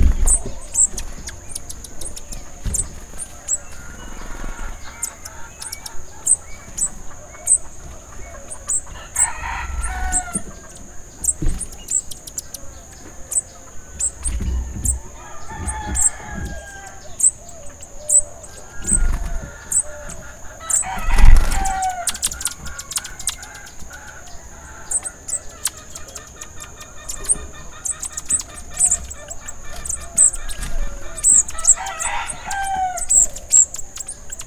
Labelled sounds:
Bananaquit (Coereba flaveola)
- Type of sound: call